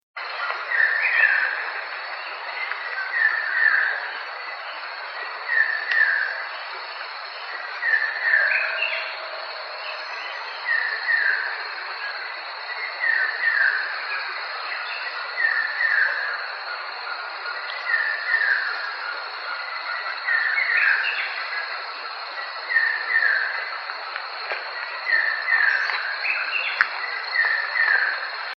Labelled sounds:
Red-throated Alethe (Chamaetylas poliophrys)
- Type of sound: call
- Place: Buhoma2, Bwindi Impenetrable Forest, Uganda
- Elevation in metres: 1500
- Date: 2010-06-14 09:45